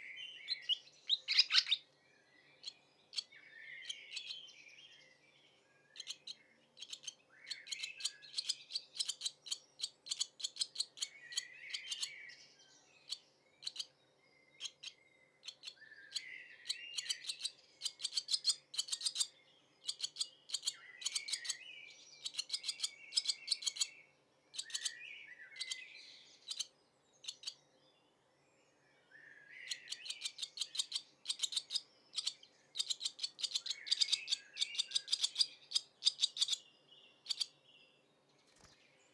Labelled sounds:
Barn Swallow (Hirundo rustica)